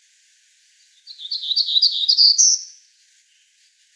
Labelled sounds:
Black-throated Grey Warbler (Setophaga nigrescens)
- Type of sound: song
- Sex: male
- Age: adult
- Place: Myrtle Point, Coos County, Oregon, United States
- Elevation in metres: 110
- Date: 2021-05-10 11:37